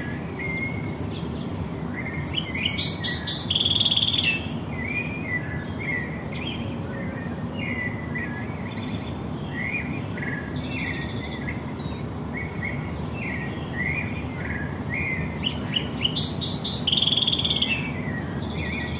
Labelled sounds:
Song Sparrow (Melospiza melodia)
- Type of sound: song